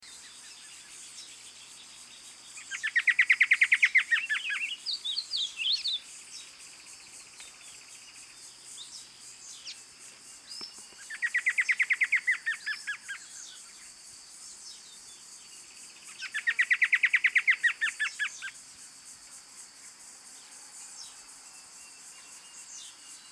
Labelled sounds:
Large-billed Antwren (Herpsilochmus longirostris)
- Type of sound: song
- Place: Margem do Rio Turvo, Olímpia, São Paulo, Brazil
- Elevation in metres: 480
- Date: 2018-01-21 08:51